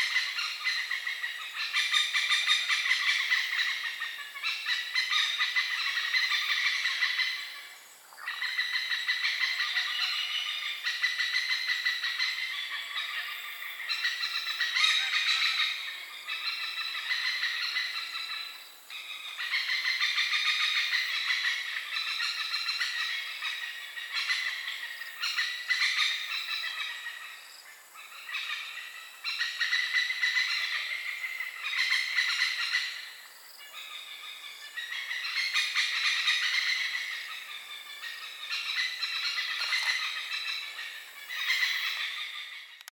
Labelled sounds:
Oriental Pied Hornbill (Anthracoceros albirostris)